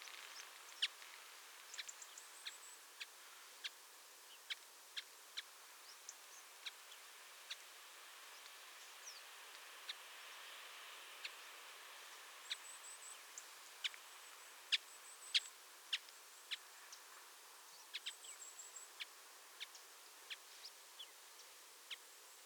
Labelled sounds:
Brambling (Fringilla montifringilla)